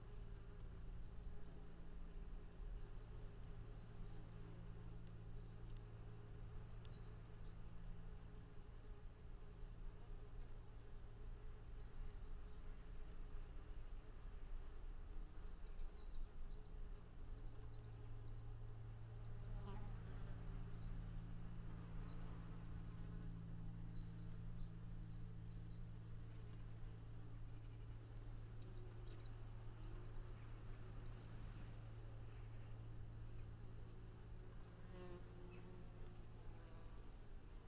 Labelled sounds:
Eurasian Wren (Troglodytes troglodytes)
- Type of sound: subsong
- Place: Arklow, Wicklow, County Wicklow, Ireland
- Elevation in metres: 20
- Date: 2022-07-27 09:30